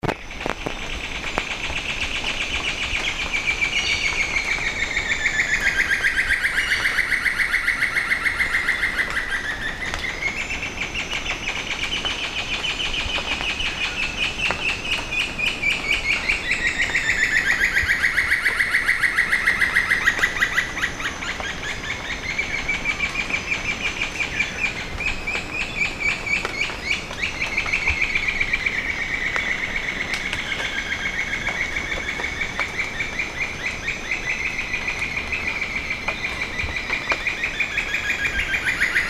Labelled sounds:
Hoffmanns's Woodcreeper (Dendrocolaptes hoffmannsi)
- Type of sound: call, song
- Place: Itaituba, Para, Brazil
- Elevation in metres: 160
- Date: 2013-08-15 10:00